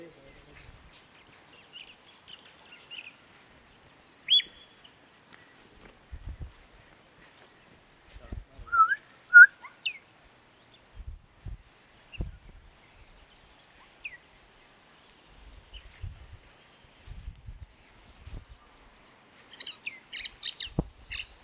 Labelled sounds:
Bristle-crowned Starling (Onychognathus salvadorii)
- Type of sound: masl approx call
- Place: Lake Baringo cliff, Kenya
- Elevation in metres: 970
- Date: 2023-04-08 15:00